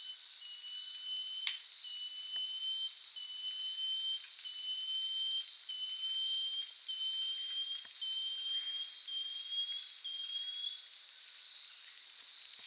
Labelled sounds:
Banded Antbird (Dichrozona cincta)
- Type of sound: song